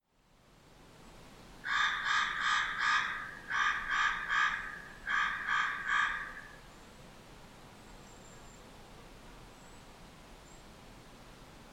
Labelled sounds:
Spotted Nutcracker (Nucifraga caryocatactes)
- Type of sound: call
- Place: Överrödå, Umeå, Västerbottens län, Sweden
- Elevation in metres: 280
- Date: 2020-08-07 16:00